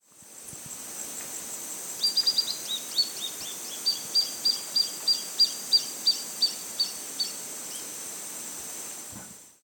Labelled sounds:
Pied Puffbird (Notharchus tectus)
- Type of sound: song
- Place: Cabo Frio camp -- Biological Dynamics of Forest Fragments Project, Brazil
- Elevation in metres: 140
- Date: 2018-07-14 15:55